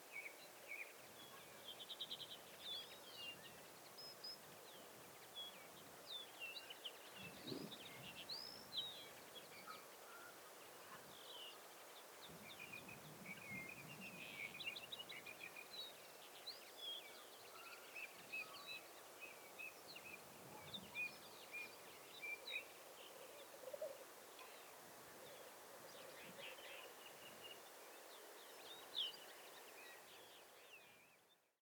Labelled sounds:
Black Grouse (Lyrurus tetrix)
- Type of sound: song